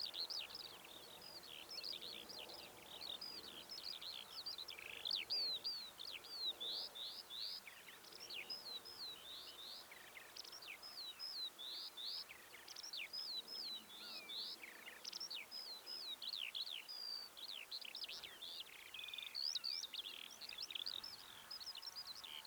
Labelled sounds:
Eurasian Skylark (Alauda arvensis)
- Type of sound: song